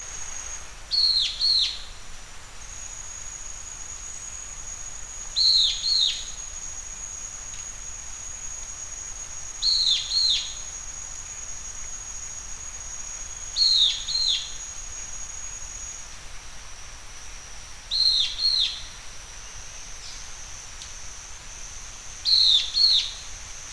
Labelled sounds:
Euler's Flycatcher (Lathrotriccus euleri)
- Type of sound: song
- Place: Carajás, Aguas Claras area, Pará, Brazil
- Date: 2005-01-21 10:00
- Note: ID certainty 90%. (Archiv. tape 357 side A track 33 seq. A)